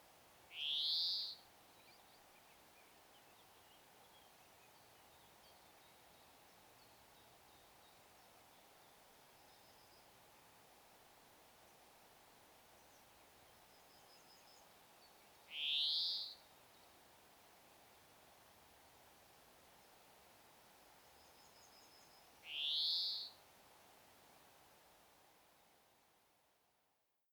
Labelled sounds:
European Greenfinch (Chloris chloris)
- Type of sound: song